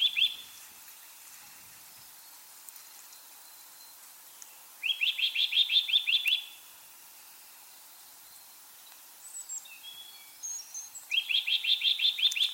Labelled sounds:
Eurasian Nuthatch (Sitta europaea)
- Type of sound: call